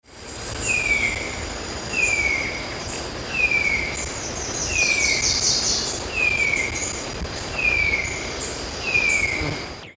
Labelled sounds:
Slaty-capped Shrike-Vireo (Vireolanius leucotis)
- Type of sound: song
- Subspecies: leucotis
- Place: Napo: 3 km NW Guagua Sumaco, Ecuador
- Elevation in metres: 1260
- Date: 1996-08-26